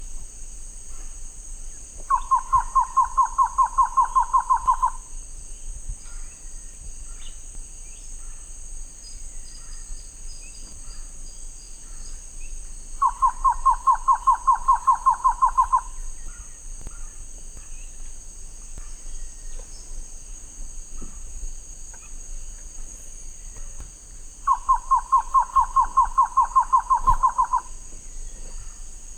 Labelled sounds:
Cocha Antshrike (Thamnophilus praecox)
- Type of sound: song
- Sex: male
- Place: Sani lodge, Napo, Ecuador
- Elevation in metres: 220
- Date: 2013-08-25 15:30